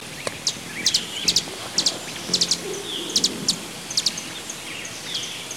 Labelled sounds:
Broad-tailed Hummingbird (Selasphorus platycercus)
- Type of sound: call
- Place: Cerro El Potosi, Nuevo Leon, Mexico
- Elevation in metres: 2000
- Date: 2000-06-01 14:00
- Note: ID certainty 100%. (Archiv. tape 102 side A track 14 seq. A)